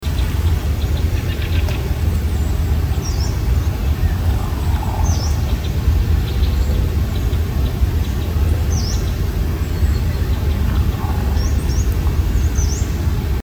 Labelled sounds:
Two-barred Crossbill (Loxia leucoptera)
- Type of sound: call
- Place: Billudden, Älvkarleby, Sweden
- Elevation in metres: 0
- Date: 2020-09-30 09:19